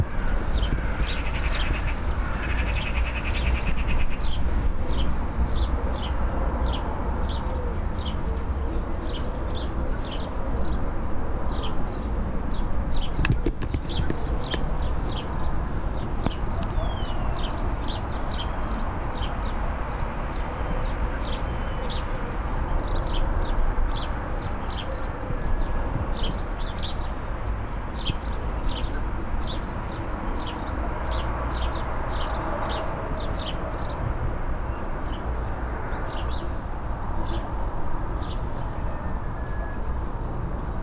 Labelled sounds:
House Sparrow (Passer domesticus)
- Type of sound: call
- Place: Fléron, Liège, Wallonie, Belgium
- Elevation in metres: 200
- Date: 2023-03-05 14:45